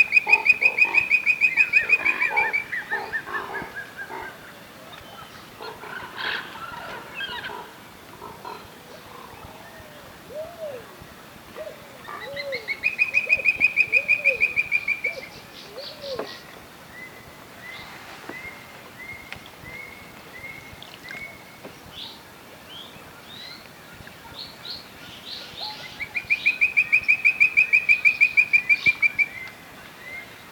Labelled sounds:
Point-tailed Palmcreeper (Berlepschia rikeri)
- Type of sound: song